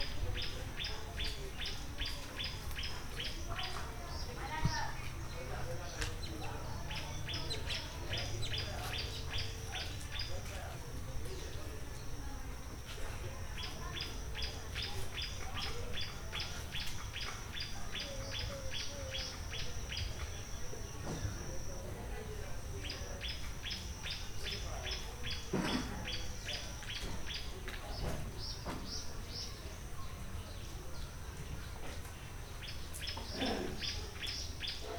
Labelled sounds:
Grey-backed Camaroptera (Camaroptera brevicaudata)
- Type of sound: song
- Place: Gari Gombo private road in forest consession, Cameroon
- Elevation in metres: 650
- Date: 2020-02-17 16:00